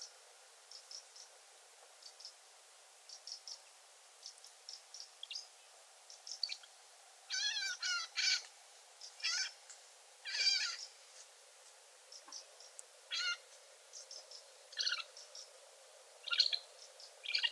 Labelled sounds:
Great Grey Shrike (Lanius excubitor)